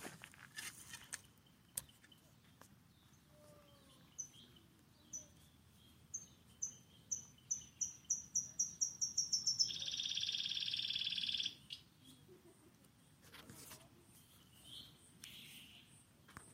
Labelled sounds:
Knysna Warbler (Bradypterus sylvaticus)
- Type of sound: song